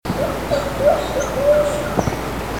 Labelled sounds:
Plumbeous Pigeon (Patagioenas plumbea)
- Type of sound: song
- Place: Itatiaia NP, Tres Picos trail, RJ, Brazil
- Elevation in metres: 1100
- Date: 2006-07-26 8:00